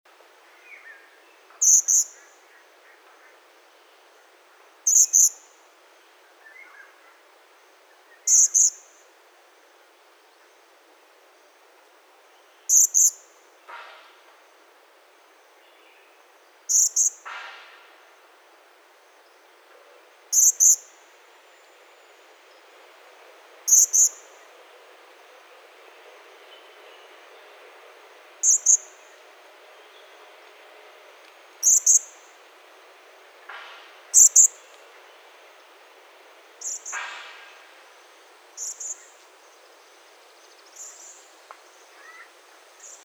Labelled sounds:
Vernal Hanging Parrot (Loriculus vernalis)
- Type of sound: song
- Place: Wild Grass Resort, Chidiya Tapu, South Andaman, Andaman and Nicobar Islands, India
- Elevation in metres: 30
- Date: 2015-01-02 09:30
- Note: See XC213916. Singing from the top of small bare tree on the roadside